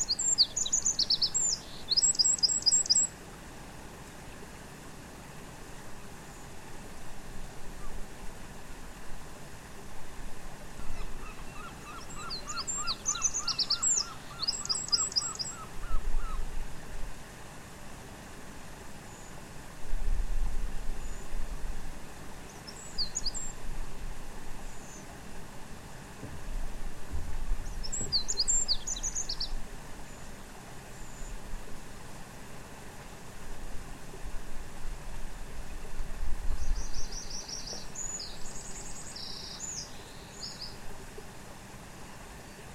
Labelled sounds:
Eurasian Wren (Troglodytes troglodytes)
- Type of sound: song